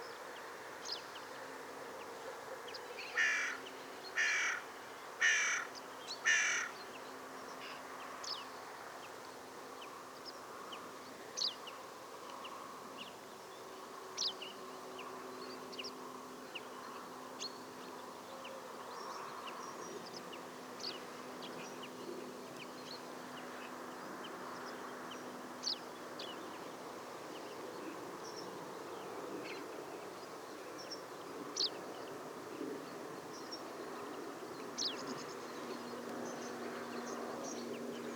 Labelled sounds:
Tawny Pipit (Anthus campestris)
- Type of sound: flight call